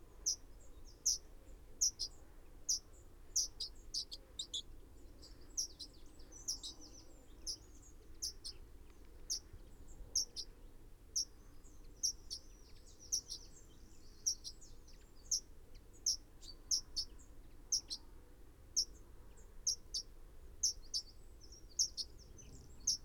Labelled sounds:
Yellowhammer (Emberiza citrinella)
- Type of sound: call